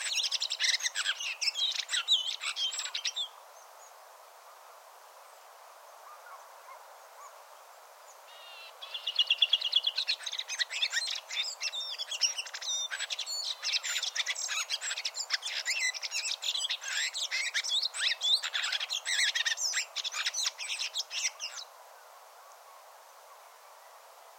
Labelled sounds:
Redwing (Turdus iliacus)
- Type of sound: song